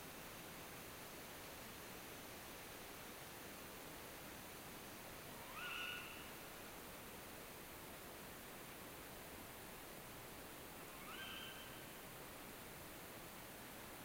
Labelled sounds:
Tawny Owl (Strix aluco)
- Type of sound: call